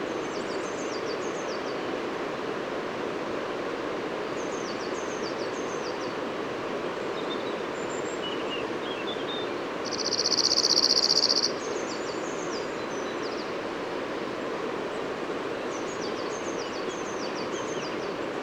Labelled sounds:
Cirl Bunting (Emberiza cirlus)
- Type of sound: song